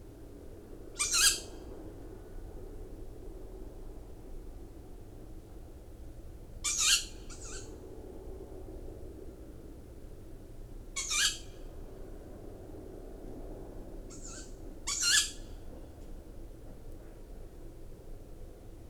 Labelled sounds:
Tawny Owl (Strix aluco)
- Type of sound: call